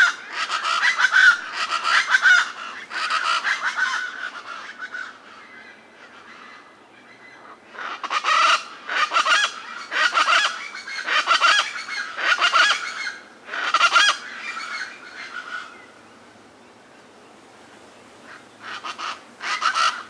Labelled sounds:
Plain Chachalaca (Ortalis vetula)
- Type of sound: call